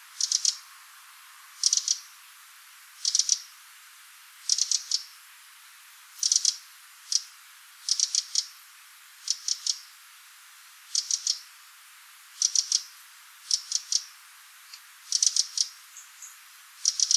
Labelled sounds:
Eurasian Wren (Troglodytes troglodytes)
- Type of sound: alarm call